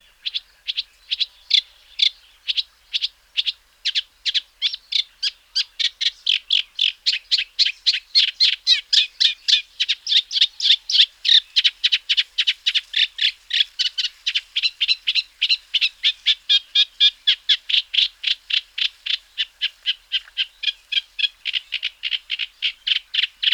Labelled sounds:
Eurasian Reed Warbler (Acrocephalus scirpaceus)
- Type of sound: song
- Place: Frossay, Loire-Atlantique, Pays de la Loire, France
- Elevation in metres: 0
- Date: 2017-06-04 08:02